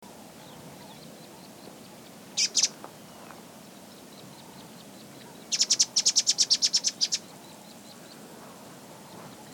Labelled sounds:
Karoo Scrub Robin (Cercotrichas coryphoeus)
- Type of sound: call
- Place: Karoo National Park, South Africa
- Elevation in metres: 1000
- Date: 2013-01-25 07:00